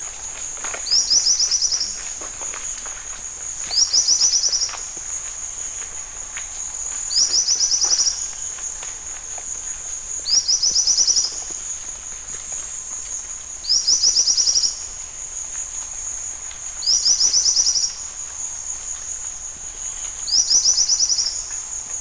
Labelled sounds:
White-lored Tyrannulet (Ornithion inerme)
- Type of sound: song
- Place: km 88 area, Bolivar, Venezuela
- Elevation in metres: 100
- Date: 1994-07-04 06:15
- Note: ID certainty 100%. (Archiv. tape 11 side A track 43 seq. A)